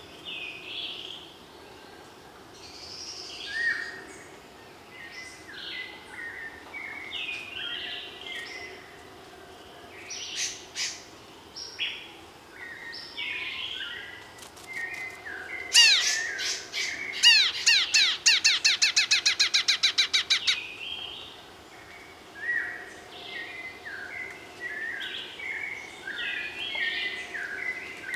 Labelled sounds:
Grey-hooded Flycatcher (Mionectes rufiventris)
- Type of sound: song